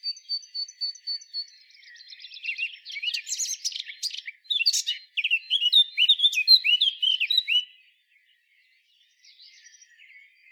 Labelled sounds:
Eurasian Blackcap (Sylvia atricapilla)
- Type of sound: song